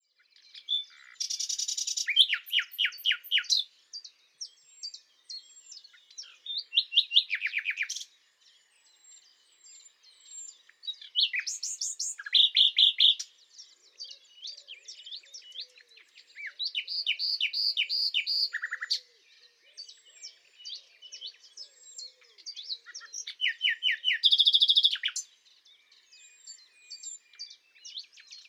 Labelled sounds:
Common Nightingale (Luscinia megarhynchos)
- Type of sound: song
- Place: Breskens, Telpost, Netherlands
- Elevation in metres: 10
- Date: 2021-05-13 05:30